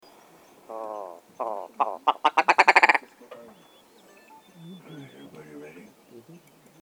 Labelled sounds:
Willow Ptarmigan (Lagopus lagopus)
- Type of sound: song
- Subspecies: alascensis
- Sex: male
- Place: Denali Wilderness Within Denali National Park, Denali, Alaska (approx location), United States
- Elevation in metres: 600
- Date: 2015-05-29 07:29